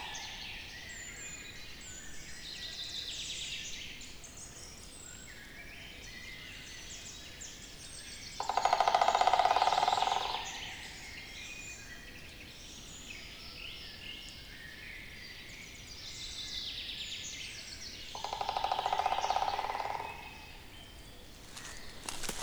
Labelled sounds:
White-backed Woodpecker (Dendrocopos leucotos)
- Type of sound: drumming